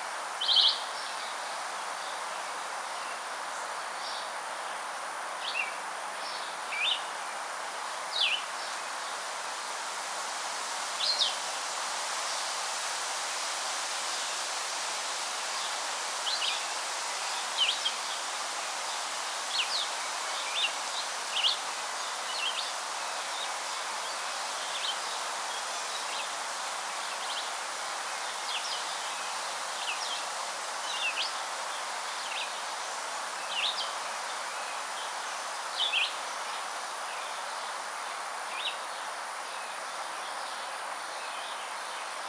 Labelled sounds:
Red-eyed Vireo (Vireo olivaceus)
- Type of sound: song